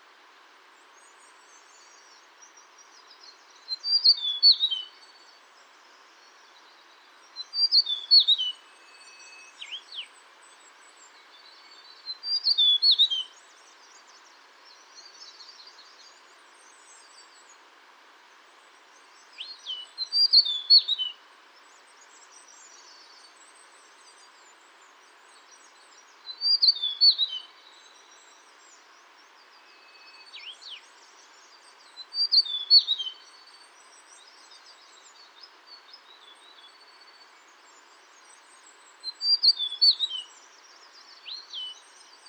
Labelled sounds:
Grey Bush Chat (Saxicola ferreus)
- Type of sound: song